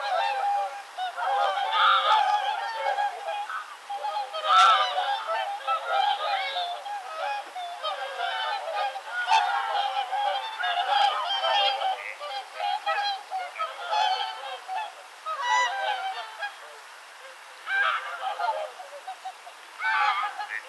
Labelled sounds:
Whooper Swan (Cygnus cygnus)